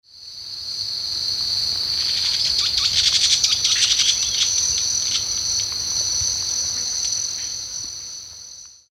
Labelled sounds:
Green Kingfisher (Chloroceryle americana)
- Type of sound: call
- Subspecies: cabanisii
- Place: El Oro: Puerto Pitahaya, Ecuador
- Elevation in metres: 0
- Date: 2002-08-02 6:20